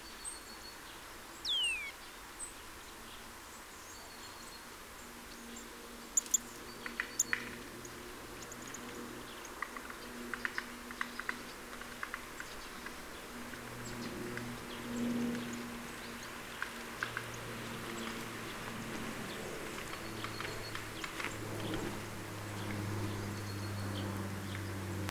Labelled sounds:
Eurasian Nuthatch (Sitta europaea)
- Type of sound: song